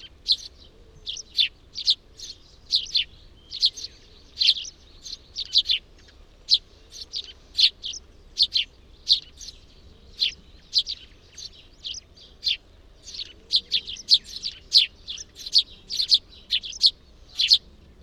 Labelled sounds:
Eurasian Tree Sparrow (Passer montanus)
- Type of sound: call